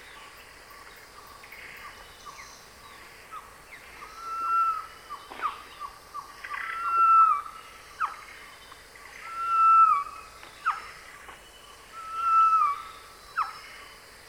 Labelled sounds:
Pavonine Quetzal (Pharomachrus pavoninus)
- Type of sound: song